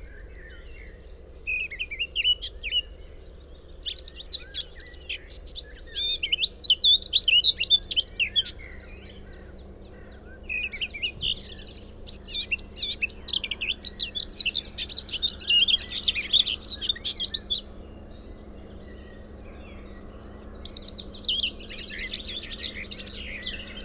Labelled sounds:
Eurasian Blackcap (Sylvia atricapilla)
- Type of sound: song